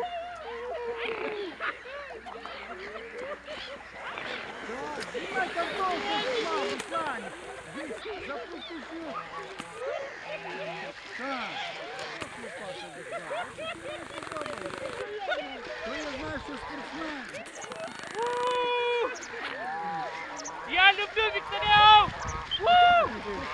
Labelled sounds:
Mute Swan (Cygnus olor)
- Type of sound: call